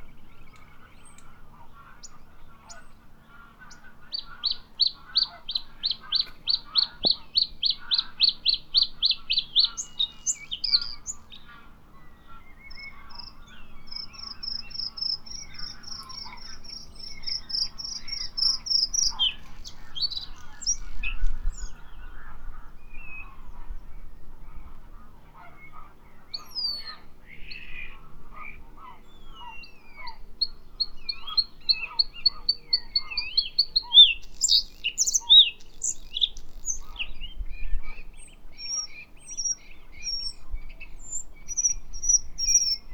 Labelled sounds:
Bluethroat (Luscinia svecica)
- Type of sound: song